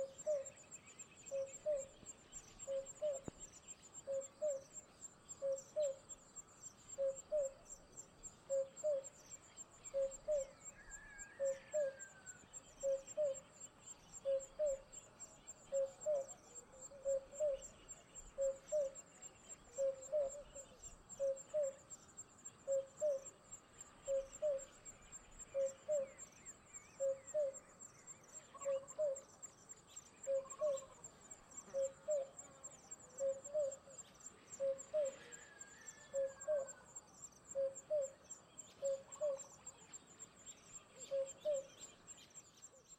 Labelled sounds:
African Cuckoo (Cuculus gularis)
- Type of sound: song